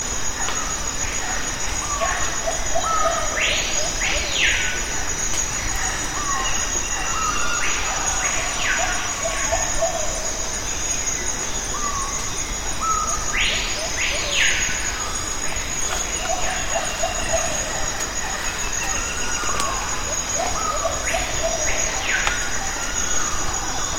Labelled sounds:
Plumbeous Pigeon (Patagioenas plumbea)
- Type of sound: call
- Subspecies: pallescens
- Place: Belterra, Bacia 357, PA, Brazil
- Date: 2010-12-03